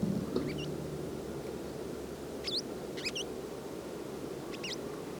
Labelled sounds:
Eurasian Crag Martin (Ptyonoprogne rupestris)
- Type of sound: call, flight call
- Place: Villard-de-Lans, Isère, Auvergne-Rhône-Alpes, France
- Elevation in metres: 1400
- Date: 2018-08-08 11:30